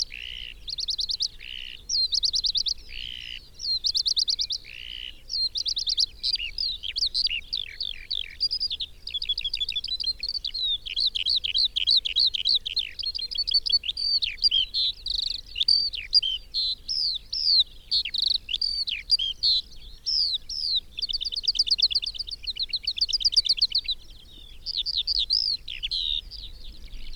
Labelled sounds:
Eurasian Skylark (Alauda arvensis)
- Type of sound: song